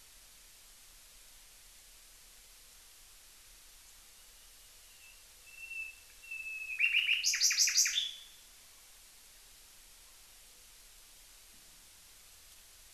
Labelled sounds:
Common Nightingale (Luscinia megarhynchos)
- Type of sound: song